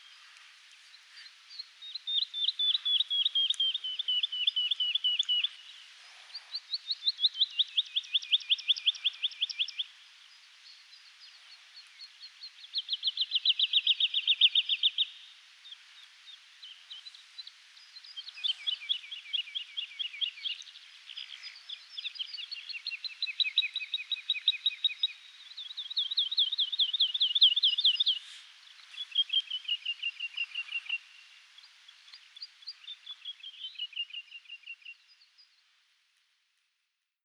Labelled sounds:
Woodlark (Lullula arborea)
- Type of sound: song